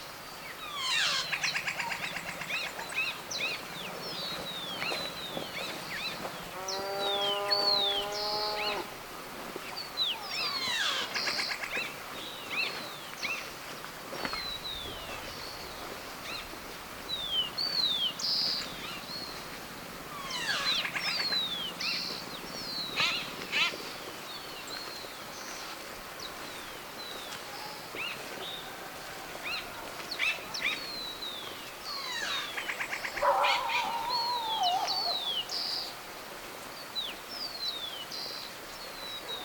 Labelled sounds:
Southern Mountain Cacique (Cacicus chrysonotus)
- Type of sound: song
- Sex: male
- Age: adult
- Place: Andes (near Santa Teresita), Pasto, Nariño, Colombia
- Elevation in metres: 2800
- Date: 2018-10-03 11:30
- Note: A male in a courtship song display. Individual bends the body and shakes the wings repeadtly. The breast is bulging and the feathers are erected. More sounds of the specie are vocalized in the background